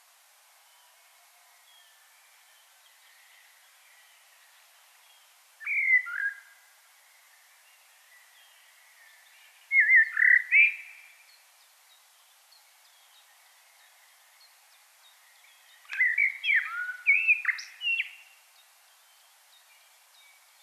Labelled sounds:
Common Blackbird (Turdus merula)
- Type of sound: song